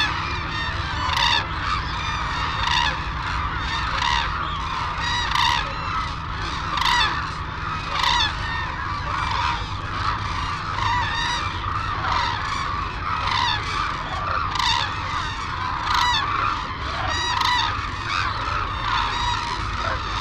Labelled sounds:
Hooded Crane (Grus monacha)